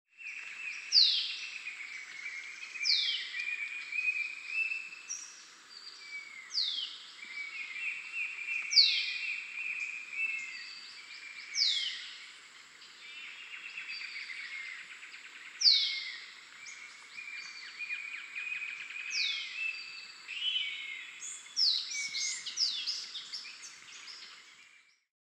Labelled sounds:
Fulvous Shrike-Tanager (Lanio fulvus)